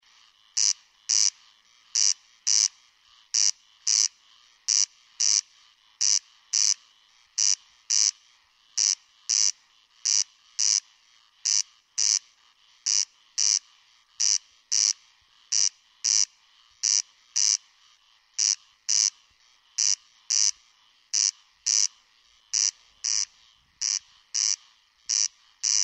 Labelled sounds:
Corn Crake (Crex crex)
- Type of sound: song
- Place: Praulienas pagasts, Madona Municipality, Latvia
- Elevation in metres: 90
- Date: 2020-06-25 00:30